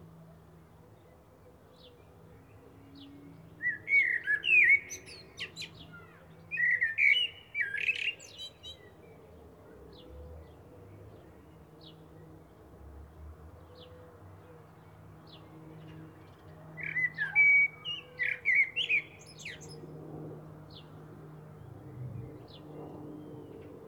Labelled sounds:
Common Blackbird (Turdus merula)
- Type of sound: song